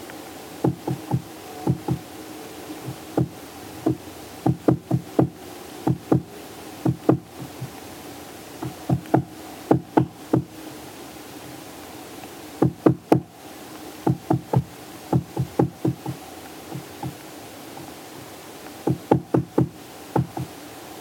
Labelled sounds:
Black Woodpecker (Dryocopus martius)
- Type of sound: drumming